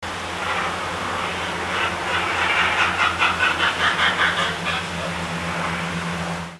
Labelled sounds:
Great Cormorant (Phalacrocorax carbo)
- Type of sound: call
- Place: United Kingdom Bromley-by-Bow, London, United Kingdom
- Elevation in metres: 10
- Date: 2009-10-28 11:00